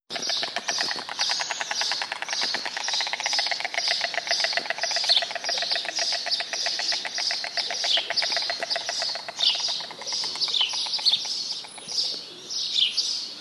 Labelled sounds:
White Stork (Ciconia ciconia)
- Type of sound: drumming
- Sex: male
- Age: adult
- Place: Fuentes de Ropel, Zamora, Castilla y León, Spain
- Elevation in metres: 700
- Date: 2023-06-18 13:30